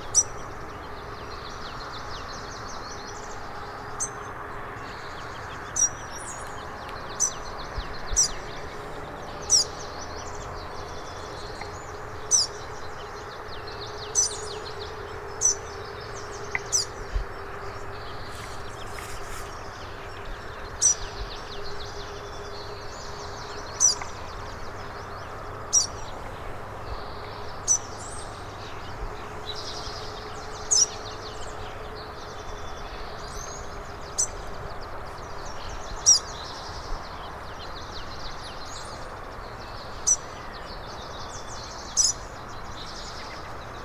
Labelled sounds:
Brown-headed Cowbird (Molothrus ater)
- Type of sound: call